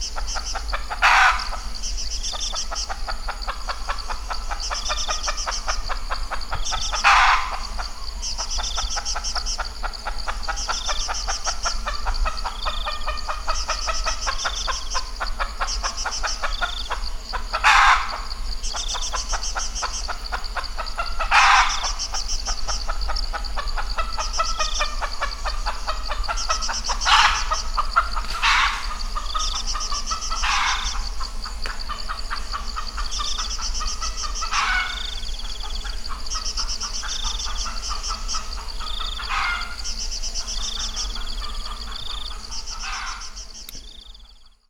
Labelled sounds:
Red Junglefowl (Gallus gallus)